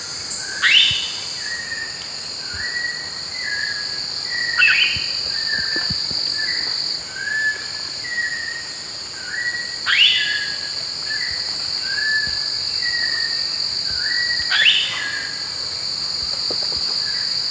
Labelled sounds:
Orange-cheeked Parrot (Pyrilia barrabandi)
- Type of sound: call